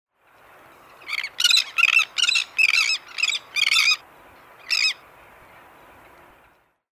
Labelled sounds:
Elegant Tern (Thalasseus elegans)
- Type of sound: flight call
- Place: J Street Marina, Chula Vista, San Diego Co, California, United States
- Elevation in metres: 0
- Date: 2019-07-01 06:10
- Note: two in flight about to land